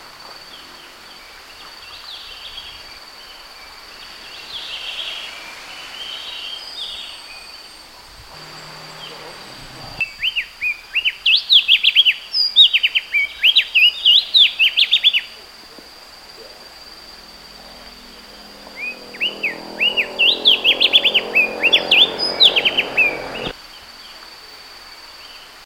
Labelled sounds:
Crested White-eye (Heleia dohertyi)